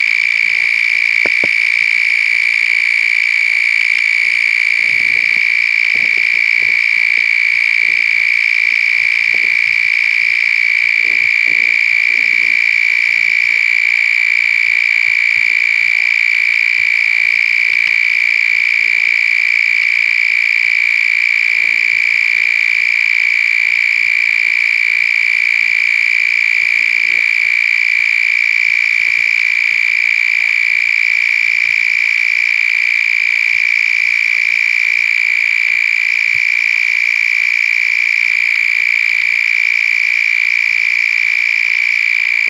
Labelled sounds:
African mole cricket (Gryllotalpa africana)
- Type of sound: calling song
- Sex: male
- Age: adult
- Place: (Andalucia), Doñana National park, surroundings Palacio de Doñana, Spain
- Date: 2014-05-12